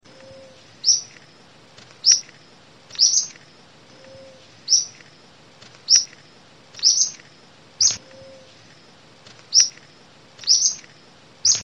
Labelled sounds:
Olive-faced Flatbill (Tolmomyias viridiceps)
- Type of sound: call
- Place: Finca San Jorge, Morelia/Caquetá, Colombia
- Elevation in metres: 240
- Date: 2020-03-13 09:30